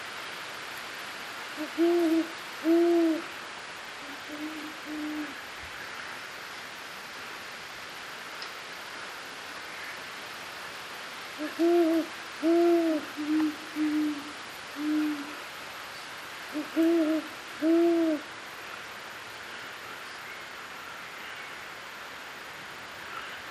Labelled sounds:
Great Horned Owl (Bubo virginianus)
- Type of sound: call, song
- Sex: female, male
- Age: adult
- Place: Goiânia, Goiás, Fazenda Lageado, Brazil
- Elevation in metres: 900
- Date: 2022-07-22 6:46